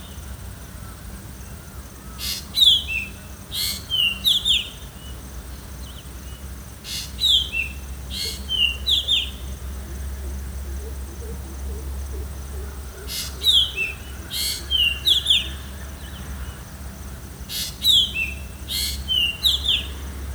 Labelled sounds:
Black Drongo (Dicrurus macrocercus)